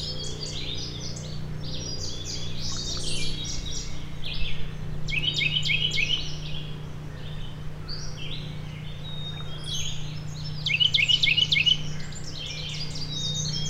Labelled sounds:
Carolina Wren (Thryothorus ludovicianus)
- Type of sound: song